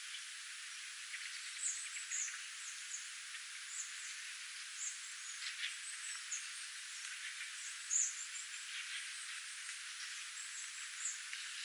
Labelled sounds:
Hawfinch (Coccothraustes coccothraustes)
- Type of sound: call